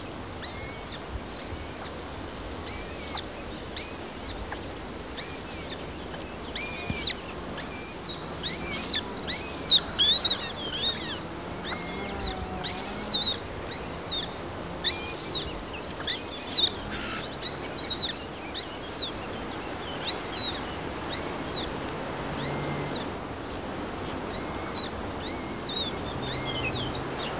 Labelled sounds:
Western Marsh Harrier (Circus aeruginosus)
- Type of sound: song
- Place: Medgyesegyháza, Mezőkovácsházai, Bekes, Hungary
- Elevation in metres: 90
- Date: 2013-04-10 07:30
- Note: We don't know this song. What is this bird?